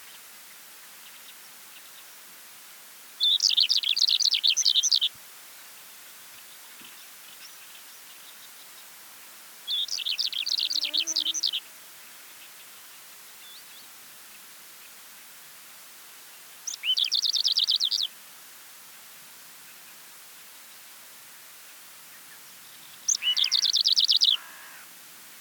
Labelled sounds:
Asian Short-toed Lark (Alaudala cheleensis)
- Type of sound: flight call